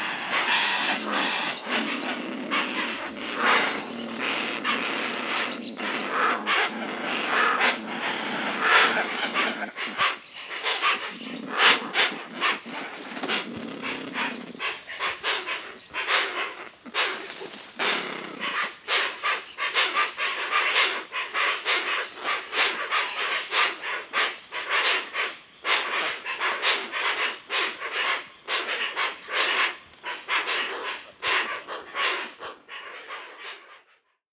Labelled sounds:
Hoatzin (Opisthocomus hoazin)
- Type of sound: call